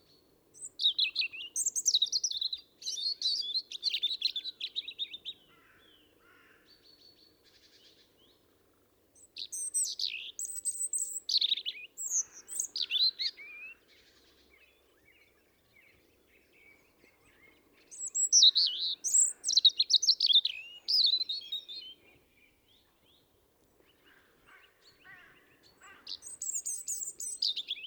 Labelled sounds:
European Robin (Erithacus rubecula)
- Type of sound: song